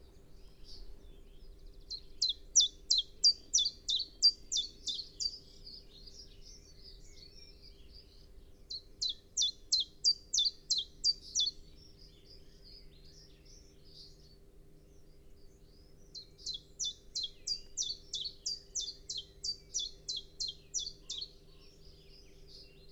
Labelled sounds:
Common Chiffchaff (Phylloscopus collybita)
- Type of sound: song
- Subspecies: collybita
- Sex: male
- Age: adult
- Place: Ryedale District (near West Lutton), North Yorkshire, England, United Kingdom
- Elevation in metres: 110
- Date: 2023-04-16 07:51